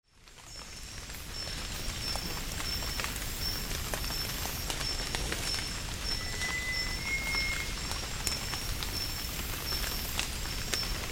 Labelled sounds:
Bornean Wren-Babbler (Ptilocichla leucogrammica)
- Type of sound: song
- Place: Upper Pari catchment, East Kalimantan, Indonesia
- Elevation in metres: 300
- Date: 2006-03-14 7:30
- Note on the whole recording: Primary forest. Bird not seen